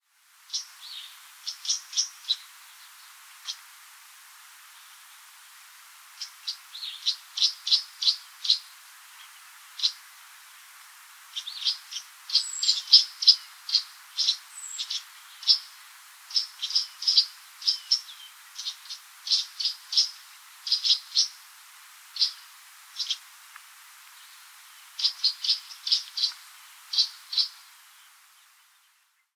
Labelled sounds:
Speckled Mousebird (Colius striatus)
- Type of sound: call
- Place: Bathurst, South Africa
- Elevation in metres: 260
- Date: 2017-03-11 08:45